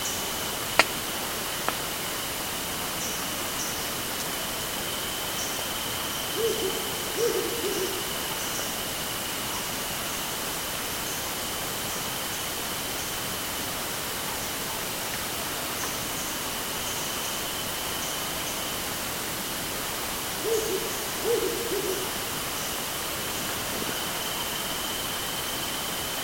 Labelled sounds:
African Wood Owl (Strix woodfordii)
- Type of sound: call